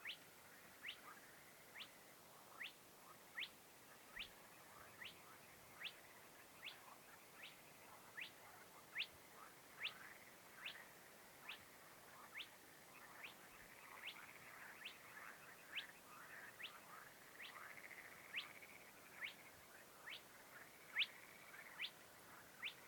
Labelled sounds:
Spotted Crake (Porzana porzana)
- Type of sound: song